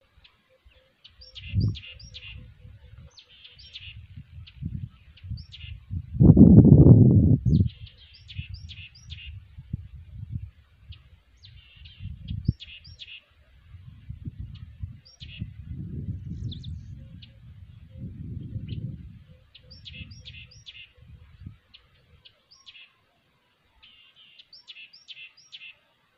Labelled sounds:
Acacia Tit (Melaniparus thruppi)
- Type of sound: call
- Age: adult
- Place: Kuku, Loitokitok, near kuku mix secondary school, Kenya
- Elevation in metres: 1500
- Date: 2021-01-06 12:42